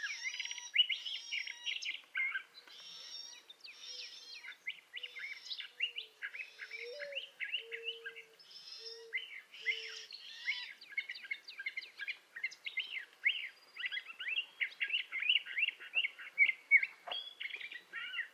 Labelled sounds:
Curve-billed Thrasher (Toxostoma curvirostre)
- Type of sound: song